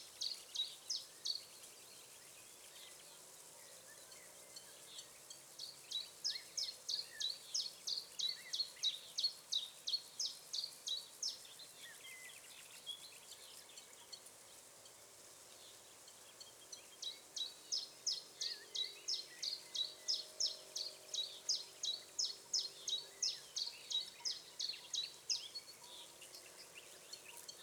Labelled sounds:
Common Chiffchaff (Phylloscopus collybita)
- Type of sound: song